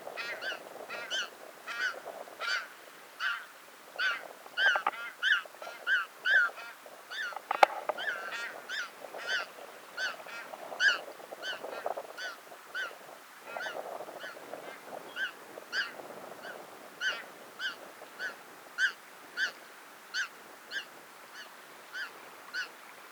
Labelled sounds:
Pink-footed Goose (Anser brachyrhynchus)
- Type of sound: flight call